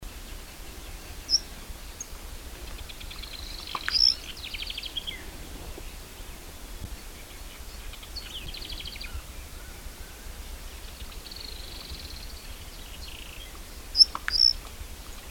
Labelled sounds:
White-winged Black Tyrant (Knipolegus aterrimus)
- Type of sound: call, display song
- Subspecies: aterrimus
- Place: Salta: El Churcal, Tin Tin, PN Cardones, Argentina
- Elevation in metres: 2855
- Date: 2019-11-18 06:32
- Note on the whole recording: Prosopis forest. At 2:17 chased by female-plumaged bird and one of them then calls